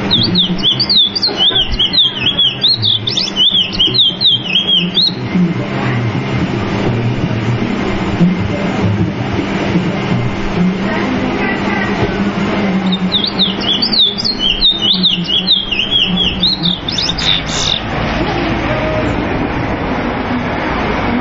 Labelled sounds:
Chestnut-bellied Seed Finch (Sporophila angolensis)
- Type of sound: song